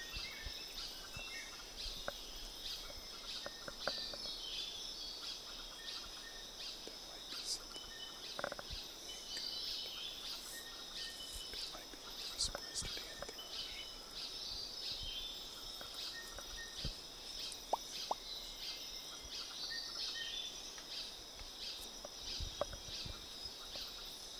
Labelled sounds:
Song Wren (Cyphorhinus phaeocephalus)
- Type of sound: song